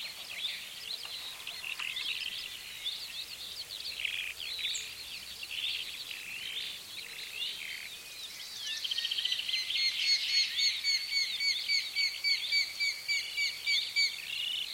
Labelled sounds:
Eurasian Hobby (Falco subbuteo)
- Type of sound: song